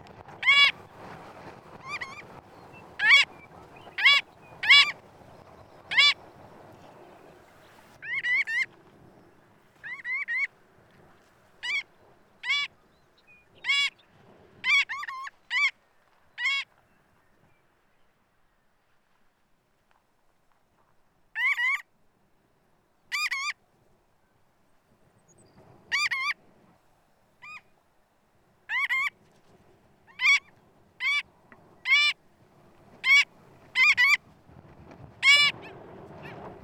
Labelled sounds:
Marbled Godwit (Limosa fedoa)
- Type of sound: call